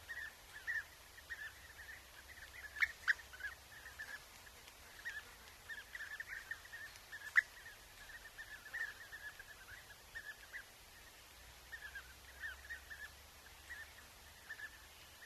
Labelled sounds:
European Bee-eater (Merops apiaster)